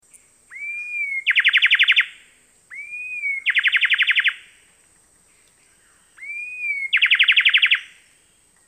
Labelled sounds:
Coraya Wren (Pheugopedius coraya)
- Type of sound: call
- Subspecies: griseipectus
- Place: Ecuador Yasuní Research Station, Parque Nacional Yasuní, Orellana, Ecuador
- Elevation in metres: 250
- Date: 2010-08-19 10:50